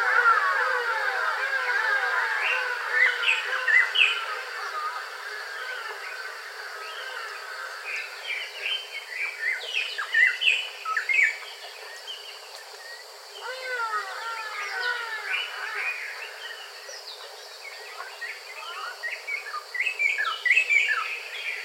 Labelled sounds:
White-browed Robin-Chat (Cossypha heuglini)
- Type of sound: call